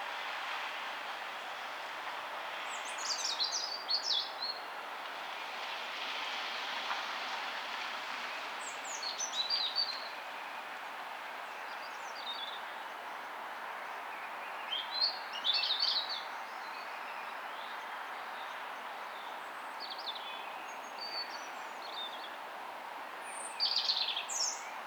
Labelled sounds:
European Robin (Erithacus rubecula)